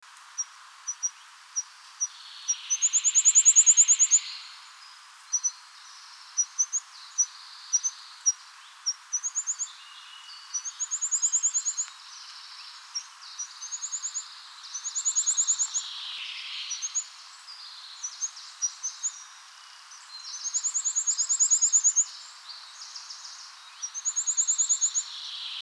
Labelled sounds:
Tree Pipit (Anthus trivialis)
- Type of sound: nuptial calls ( ?)
- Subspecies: trivialis
- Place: Forêt de Fontainebleau (near Fontainebleau), Seine-et-Marne, Île-de-France, France
- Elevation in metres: 140
- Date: 2006-04-21 14:30
- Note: This is a rare call I have just recorded two or three times in 9 years . Always uttered from the ground, it's constitued by a serie of ascending and then descending notes. And beteween those notes, the bird utters the traditionnal "si" territorial call. Always uttered at the begining of the breeding season, perhaps during the nest construction, it could be a kind of copulating incitement. See also XC146356